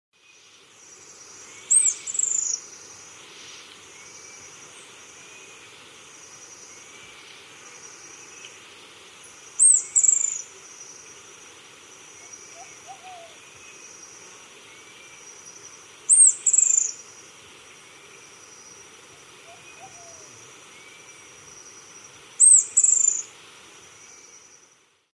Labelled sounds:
Ashy-headed Tyrannulet (Phyllomyias cinereiceps)
- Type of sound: song
- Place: Pichincha: Mindo area, Ecuador
- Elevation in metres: 1500
- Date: 1997-07-29 08:40
- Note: Moore et al. 2013: Bird Sounds of Ecuador DVD After playback?